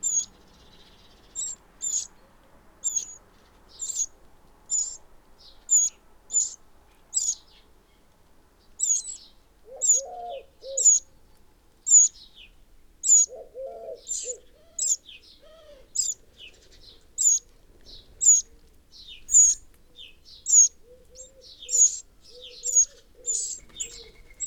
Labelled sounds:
Eurasian Wren (Troglodytes troglodytes)
- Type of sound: call
- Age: juvenile
- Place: Ryedale District (near Helperthorpe), North Yorkshire, England, United Kingdom
- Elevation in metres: 80
- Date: 2014-07-20 07:44
- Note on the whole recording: Wren fledglings call ... just left the nest ... not filtered ... parabolic